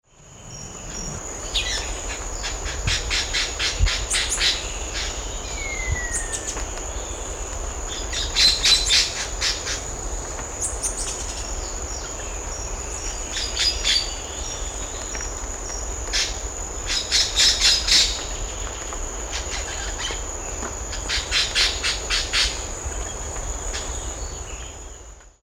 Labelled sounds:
Rose-faced Parrot (Pyrilia pulchra)
- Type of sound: call
- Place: Esmeraldas: Playa de Oro, village and vicinity, Río Santiago, Ecuador
- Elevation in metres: 250
- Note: Moore et al. 2013: Bird Sounds of Ecuador DVD From perch. Edited